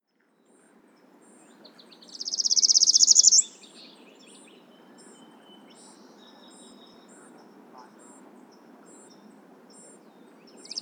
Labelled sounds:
Northern Parula (Setophaga americana)
- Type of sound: song
- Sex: male
- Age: adult
- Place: Los Osos, Montana de Oro Campground, San Luis Obispo County, California, United States
- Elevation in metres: 20
- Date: 2022-05-22 7:28
- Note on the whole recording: Field marks seen: broken eye ring, yellow throat and chest, yellow lower mandible, dull yellow (green) mantle, 2 white wing bars, blue gray head, wings and back. Buzzy end note indicates west of Mississippi variety of NOPA. (Sennheiser ME62 omni mic, 24 inch Roché parabola, Marantz PMD 661)